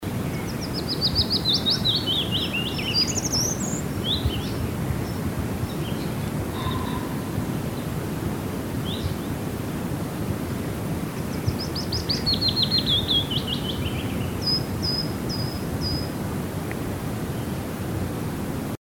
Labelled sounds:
Short-toed Treecreeper (Certhia brachydactyla)
- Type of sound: call, song
- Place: Skovsgaard, Denmark
- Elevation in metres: 2
- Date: 1988-04-26
- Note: Tape ref. B_260-262